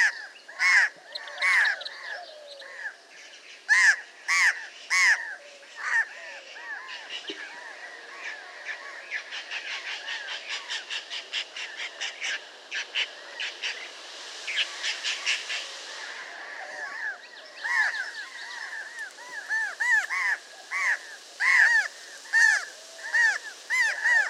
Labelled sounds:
Sinaloa Crow (Corvus sinaloae)
- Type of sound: call